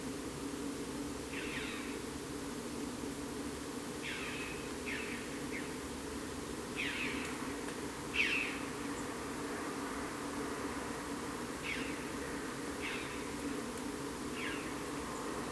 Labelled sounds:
Red-billed Chough (Pyrrhocorax pyrrhocorax)
- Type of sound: flight call
- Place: Cuenca Alta del Manzanares (near Soto del Real), Madrid, Comunidad de Madrid, Spain
- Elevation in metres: 950
- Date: 2021-12-29 08:30